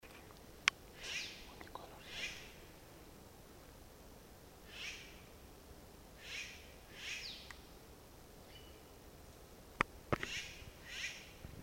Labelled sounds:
Azure-hooded Jay (Cyanolyca cucullata)
- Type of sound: call
- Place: Parque nacional Celaque, Sendero El Gallo, Lempira, Honduras
- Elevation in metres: 2100
- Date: 2016-01-15 18:00